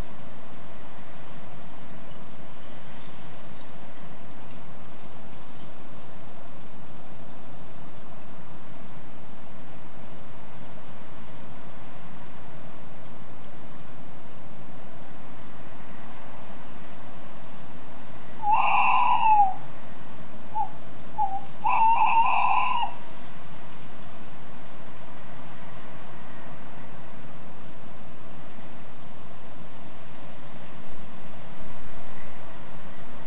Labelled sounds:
Tawny Owl (Strix aluco)